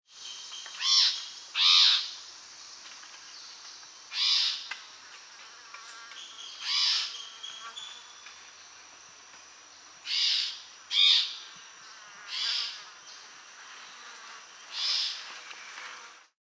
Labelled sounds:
Chestnut-backed Antbird (Poliocrania exsul)
- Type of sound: call
- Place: Esquinas lodge, Piedras Blancas NP, Puntarenas, Costa Rica
- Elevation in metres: 100
- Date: 2010-03-20 09:10